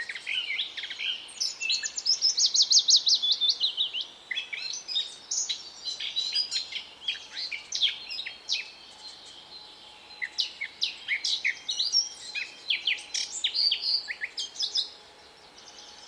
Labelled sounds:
Eurasian Blackcap (Sylvia atricapilla)
- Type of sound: song